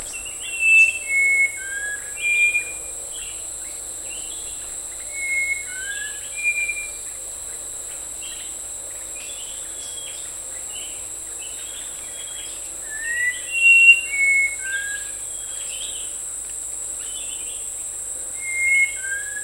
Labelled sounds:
Sooty-capped Babbler (Malacopteron affine)
- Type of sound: song
- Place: Borneo Nature Lodge, Kota Kinabatangan, Sabah, Borneo, Malaysia
- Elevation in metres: 10
- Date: 2013-08-22 12:30